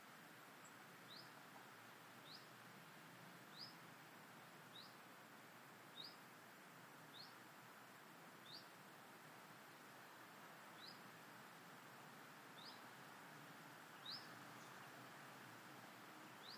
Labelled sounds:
Common Chiffchaff (Phylloscopus collybita)